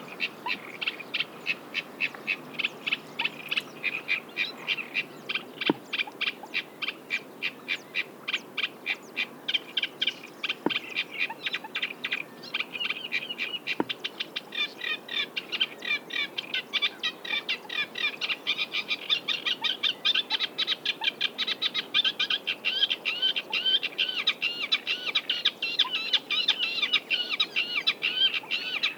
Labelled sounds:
Eurasian Reed Warbler (Acrocephalus scirpaceus)
- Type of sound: song